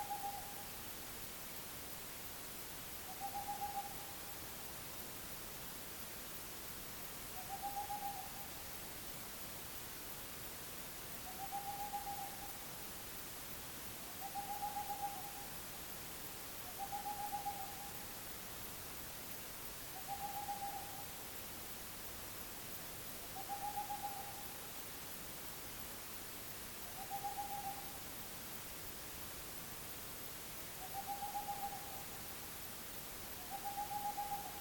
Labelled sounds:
Boreal Owl (Aegolius funereus)